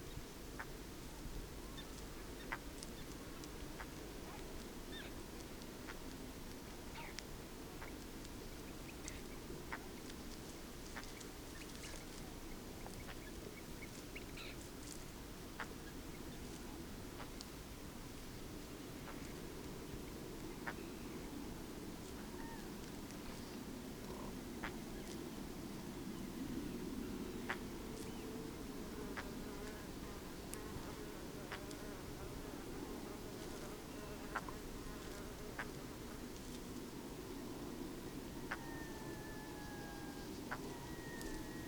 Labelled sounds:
Willow Ptarmigan (Lagopus lagopus)